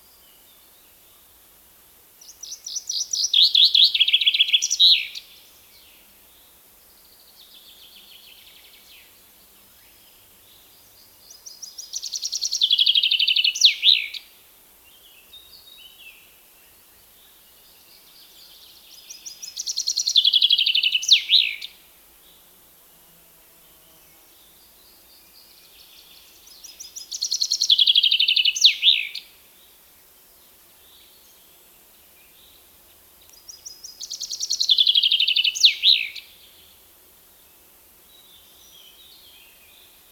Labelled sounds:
Common Chaffinch (Fringilla coelebs)
- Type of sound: song